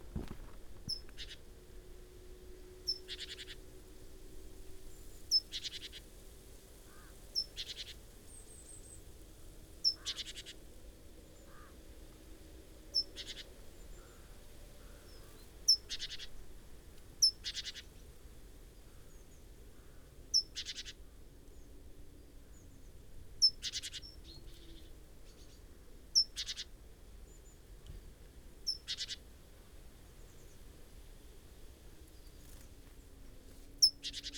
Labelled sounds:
Great Tit (Parus major)
- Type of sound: call
- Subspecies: newtoni
- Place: Ryedale District (near West Lutton), North Yorkshire, England, United Kingdom
- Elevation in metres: 110
- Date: 2019-01-05 08:49